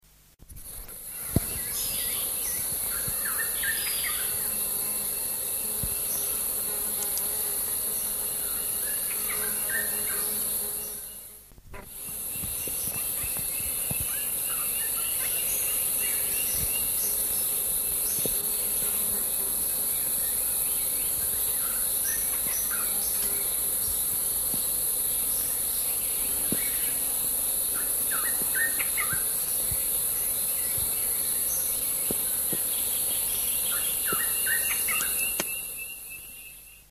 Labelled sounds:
Stripe-faced Greenbul (Arizelocichla striifacies)
- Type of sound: song
- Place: Ndundulu, Udzungwa Mts, Iringa Region, Tanzania
- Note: This taxon will be split (two taxon already recognized as full species, work on a third species within this complex is in progress). This is Andropadus (m.) striifacies